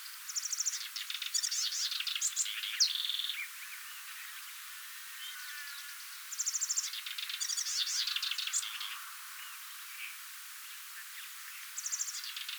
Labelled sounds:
House Wren (Troglodytes aedon)
- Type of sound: song